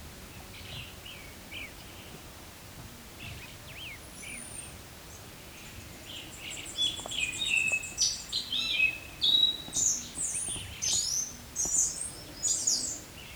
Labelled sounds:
Andean Slaty Thrush (Turdus nigriceps)
- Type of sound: song